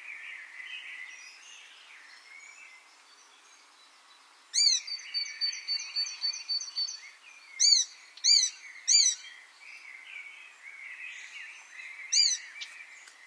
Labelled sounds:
Icterine Warbler (Hippolais icterina)
- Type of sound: song